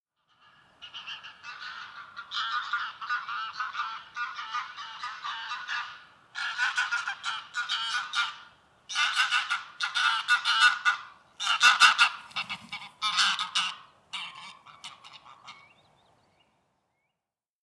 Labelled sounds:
Greylag Goose (Anser anser)
- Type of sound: flight call
- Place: Skärjavan, Rönnholm, Nordmaling Municipality, Västerbottens län, Sweden
- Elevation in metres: 10
- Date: 2021-05-13 10:00